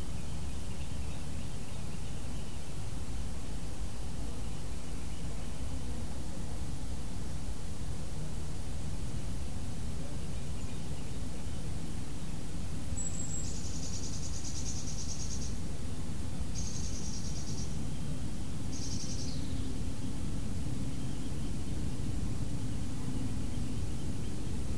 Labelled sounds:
Eurasian Oystercatcher (Haematopus ostralegus)
- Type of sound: flight call